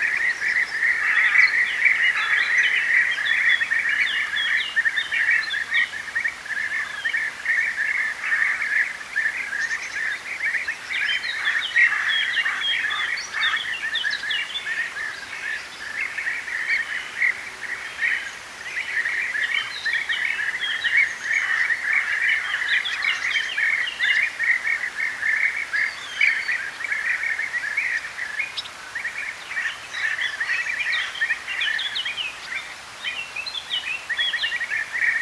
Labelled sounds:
European Bee-eater (Merops apiaster)
- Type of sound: song